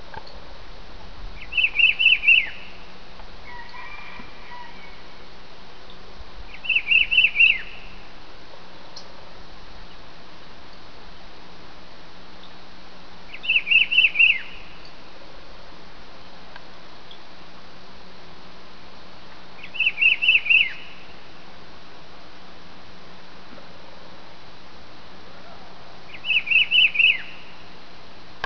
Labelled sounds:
Rufous-browed Peppershrike (Cyclarhis gujanensis)
- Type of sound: song
- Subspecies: ochrocephala
- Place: Rio Bonito de Baixo - Nova Friburgo - RJ, Brazil
- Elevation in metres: 850
- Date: 2014-08-03 08:30